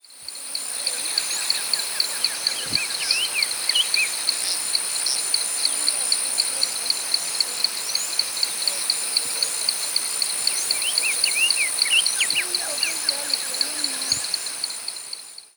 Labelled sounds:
Black-faced Tanager (Schistochlamys melanopis)
- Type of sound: song
- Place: Savane Beauséjour, Montsinéry-Tonnegrande, French Guiana
- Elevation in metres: 10
- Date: 2020-02-17 18:00